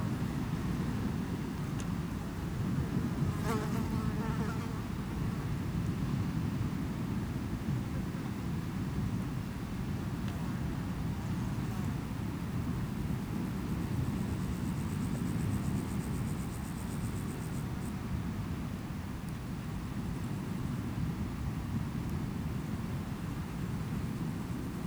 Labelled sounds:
Italian Dune Grasshopper (Omocestus uvarovi)
- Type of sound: calling song